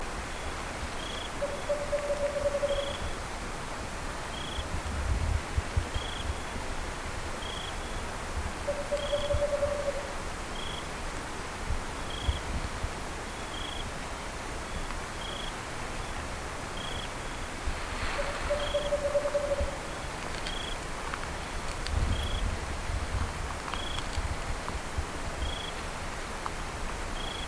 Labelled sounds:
Western Screech Owl (Megascops kennicottii)
- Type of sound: call
- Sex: male
- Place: Big Santa Anita Canyon, San Gabriel Mountains, Los Angeles County, California, United States
- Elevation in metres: 600
- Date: 2017-02-04 18:50
- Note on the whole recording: Recorded on a north-facing slope in a deep canyon with California bay, canyon live oak, madrone, white alder, bigleaf maple, and bigcone Douglas-fir. Equipment: Sony PCM-M10 recorder and a Sennheiser ME67 microphone. Edits to the file: trimmed at both ends and amplified by 10 dB